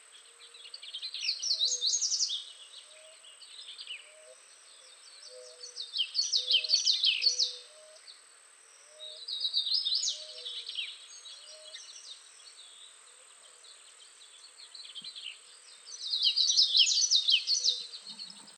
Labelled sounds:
Common Yellowthroat (Geothlypis trichas)
- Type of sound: song